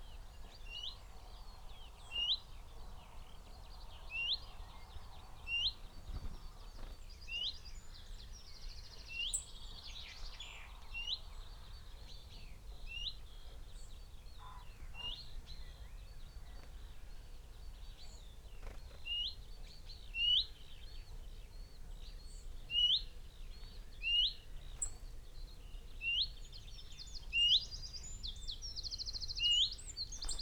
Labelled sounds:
Willow Warbler (Phylloscopus trochilus)